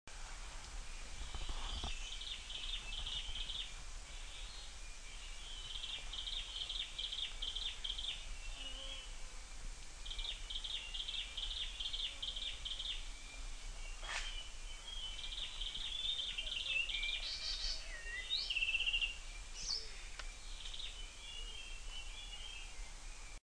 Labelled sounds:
Mountain Masked Apalis (Apalis personata)
- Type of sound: song
- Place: Volcanoes National Park (near Ngiko), Musanze, North-Kivu, Rwanda
- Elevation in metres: 2900
- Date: 2013-11-10 09:27
- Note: Some high-pass filtering used